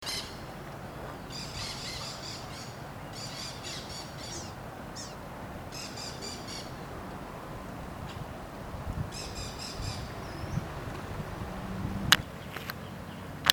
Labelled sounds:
Caatinga Parakeet (Eupsittula cactorum)
- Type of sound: song
- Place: Mossoró, Mossoró, Rio Grande do Norte, Brazil
- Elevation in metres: 10
- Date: 2016-07-25 08:00